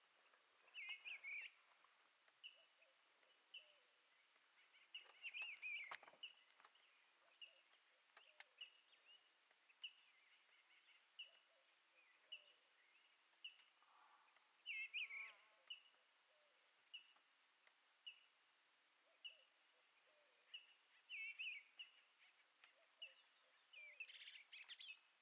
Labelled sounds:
Eastern Bluebird (Sialia sialis)
- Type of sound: song
- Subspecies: fulva
- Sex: male
- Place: Sonoita, Santa Cruz County, Arizona, United States
- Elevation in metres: 1500
- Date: 2016-07-04 11:30
- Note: Bird singing from high in cottonwood tree in response to playback. Recording filtered for clarity